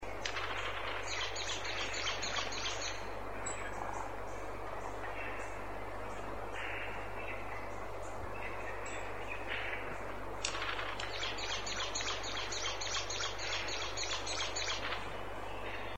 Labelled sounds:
Glittering-bellied Emerald (Chlorostilbon lucidus)
- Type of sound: Song
- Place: Tariquia, El Cajón, Tarija, Bolivia
- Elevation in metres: 725
- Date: 2004-09-08 8:20